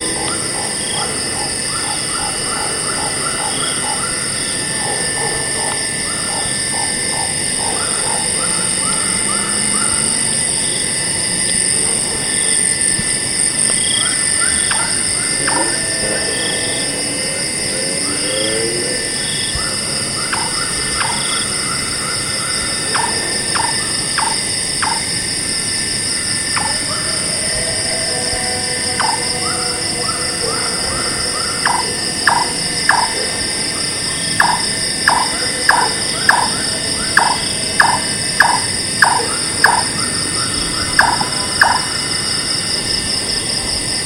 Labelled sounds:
Large-tailed Nightjar (Caprimulgus macrurus)
- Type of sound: call, song
- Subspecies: bimaculatus
- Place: Forest Research Institute Malaysia FRIM, Malaysia
- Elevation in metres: 260
- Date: 2015-08-02 19:30